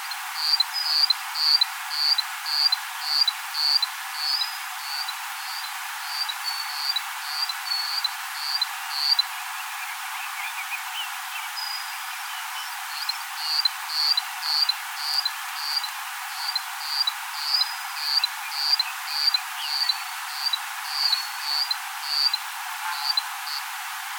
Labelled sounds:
Russet Bush Warbler (Locustella mandelli)
- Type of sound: song